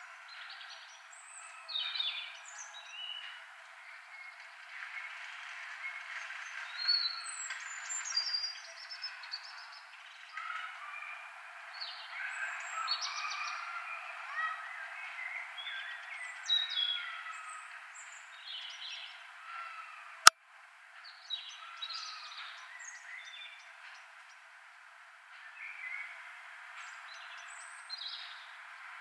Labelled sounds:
European Robin (Erithacus rubecula)
- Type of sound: song